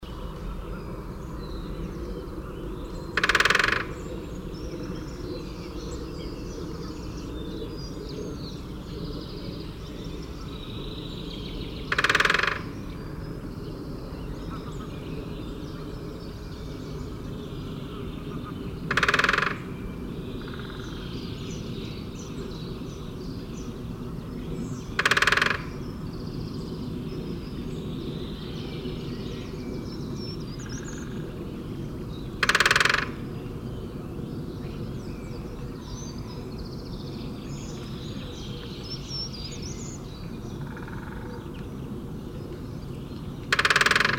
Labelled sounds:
Great Spotted Woodpecker (Dendrocopos major)
- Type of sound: drumming
- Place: Haaksbergen, Haaksbergen, Overijssel, Netherlands
- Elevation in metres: 30
- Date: 2019-03-19 09:45